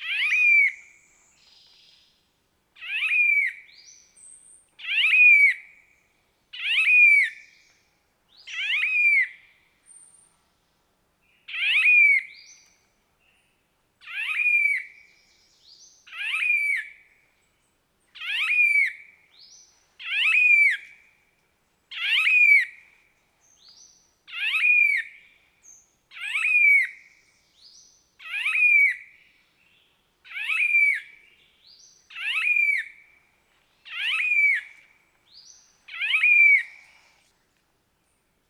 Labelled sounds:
Chestnut-sided Shrike-Vireo (Vireolanius melitophrys)
- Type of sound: song